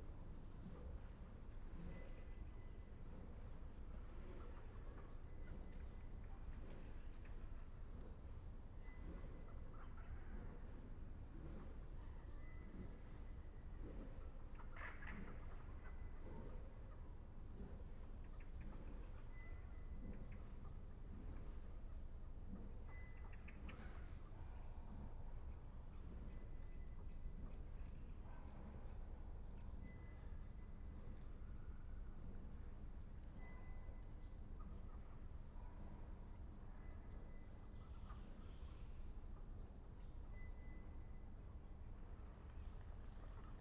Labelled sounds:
Short-toed Treecreeper (Certhia brachydactyla)
- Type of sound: song